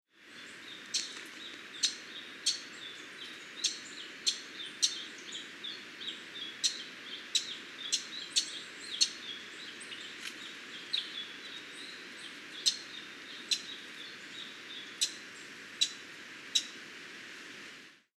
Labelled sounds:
Wilson's Warbler (Cardellina pusilla)
- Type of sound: call
- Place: Providencia road, Cerro de la Muerte, San José, Costa Rica
- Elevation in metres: 2600
- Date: 2010-03-18 17:05
- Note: (Background: Sooty Thrush)